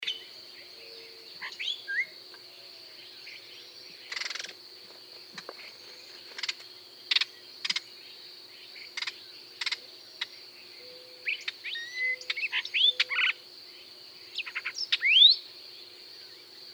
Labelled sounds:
Hooded Oriole (Icterus cucullatus)
- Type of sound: dawn song
- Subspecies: nelsoni
- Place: Portal, Arizona, United States
- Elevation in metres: 1400
- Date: 2013-07-20 04:57
- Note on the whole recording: not seen; from high in a juniper tree; second singing bird in background; appropriative song, including ?? Verdin, House Sparrow (0:20.8), Acorn Woodpecker (like at 3:47.5), Gila Woodpecker; Individual no 1, second recording of it on this date